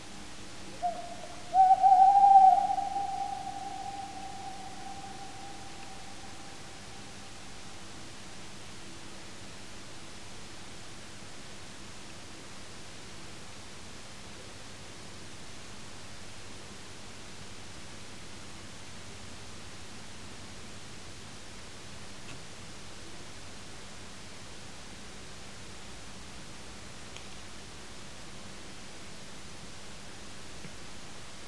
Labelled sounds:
Eurasian Bittern (Botaurus stellaris)